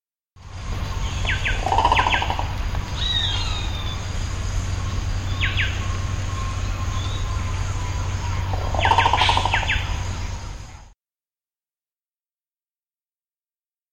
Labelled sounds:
Green Ibis (Mesembrinibis cayennensis)
- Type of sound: song
- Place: Lago Janauacá, Manaquiri, Amazonas, Brazil
- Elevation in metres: 110